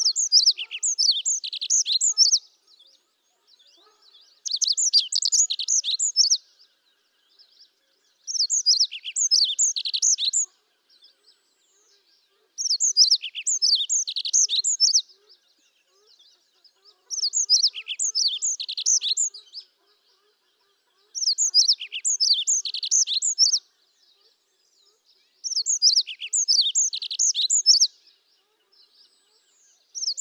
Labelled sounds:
Olive-backed Pipit (Anthus hodgsoni)